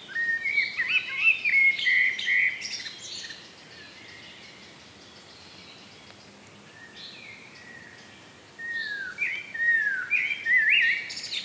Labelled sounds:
Common Blackbird (Turdus merula)
- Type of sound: song